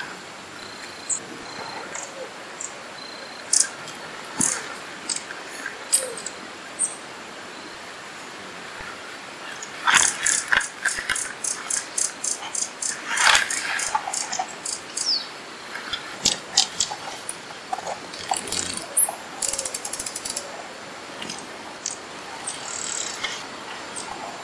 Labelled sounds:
Versicolored Emerald (Chrysuronia versicolor)
- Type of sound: song